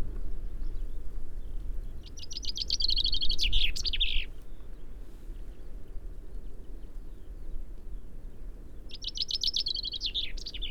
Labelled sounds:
Common Chaffinch (Fringilla coelebs)
- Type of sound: song